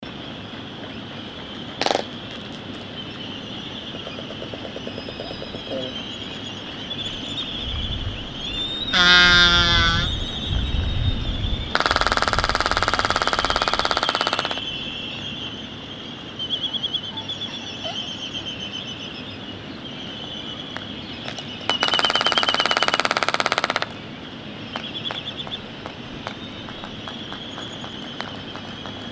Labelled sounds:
Laysan Albatross (Phoebastria immutabilis)
- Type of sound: call, song
- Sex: female, male
- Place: Sand Island Midway Atoll, United States
- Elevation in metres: 10
- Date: 1997-12-25
- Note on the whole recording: Laysan pair dancing soundscape ... some mechanical noise in the background and windblast